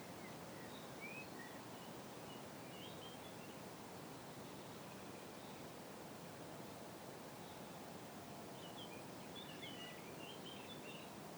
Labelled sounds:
Common Blackbird (Turdus merula)
- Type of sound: song